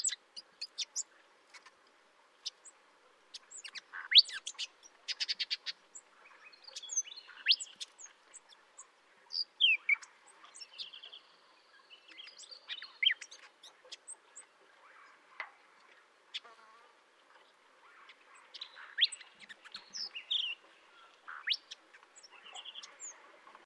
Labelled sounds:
Inland Thornbill (Acanthiza apicalis)
- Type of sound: call